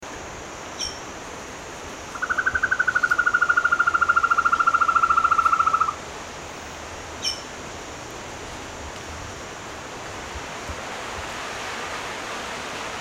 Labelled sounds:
Masked Antpitta (Hylopezus auricularis)
- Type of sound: song
- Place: Puerto Hamburgo, Riberalta, Beni, Bolivia
- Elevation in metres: 130
- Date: 2018-07-22 08:00